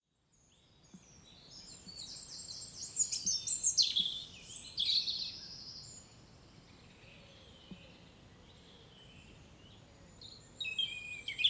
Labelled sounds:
European Robin (Erithacus rubecula)
- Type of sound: song
- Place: Plan-d'Aups-Sainte-Baume, Var, Provence-Alpes-Côte d'Azur, France
- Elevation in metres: 700
- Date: 2015-04-18 09:30
- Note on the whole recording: ZOOM H2n